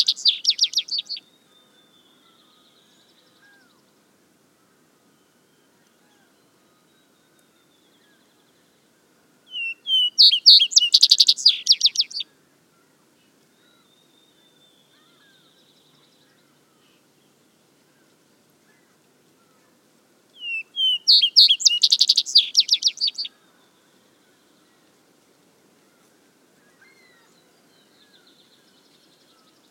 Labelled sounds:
Vesper Sparrow (Pooecetes gramineus)
- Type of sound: song